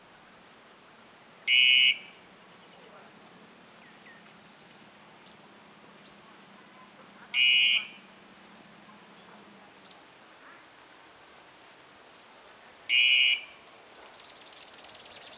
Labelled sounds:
Black-collared Starling (Gracupica nigricollis)
- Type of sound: call
- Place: Nong Mak Hep reservoir, Udon Thani, Thailand
- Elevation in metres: 190
- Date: 2017-02-13 11:12